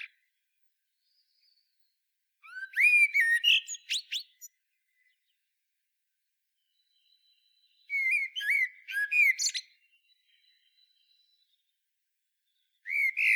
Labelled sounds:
Common Blackbird (Turdus merula)
- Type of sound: song